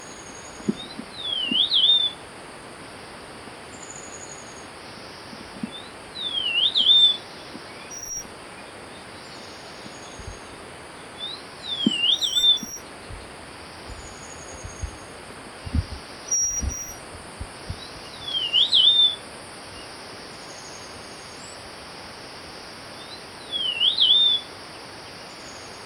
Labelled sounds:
Sunda Bush Warbler (Horornis vulcanius)
- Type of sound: song
- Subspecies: vulcanius
- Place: Gunung Gede National Park, Java, Indonesia
- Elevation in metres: 1600
- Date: 1996-04-04
- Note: Noise reduced; some high squeaks of another (unknown - or same species?) bird close-by